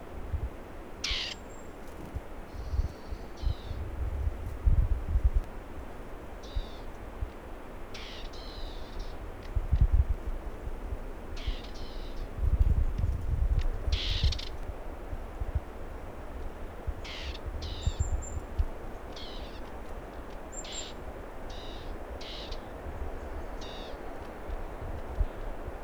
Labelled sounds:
Dartford Warbler (Curruca undata)
- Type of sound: call
- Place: Arenzano, Val Lerone, Italy
- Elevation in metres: 340
- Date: 2024-02-13 18:00